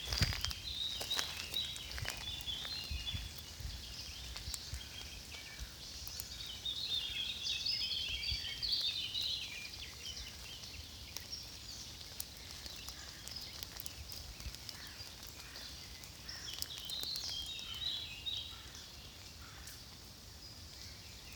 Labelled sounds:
Eurasian Blackcap (Sylvia atricapilla)